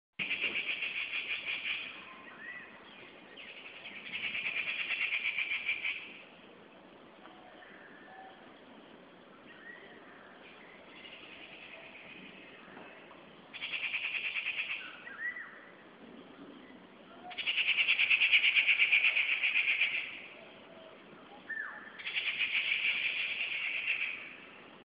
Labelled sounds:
Rufous Treepie (Dendrocitta vagabunda)
- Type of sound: Call
- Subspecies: parvula
- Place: hrs India MG University
- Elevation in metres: 42
- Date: 2011-07-22